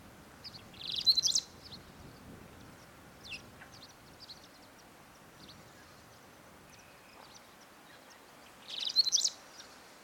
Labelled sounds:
Cinnamon-breasted Bunting (Emberiza tahapisi)
- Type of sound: song
- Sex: male
- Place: Salalah, Dhofar Governorate, Oman
- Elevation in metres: 70
- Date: 2023-10-29 11:00
- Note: HPF 750 Hz, -6 dB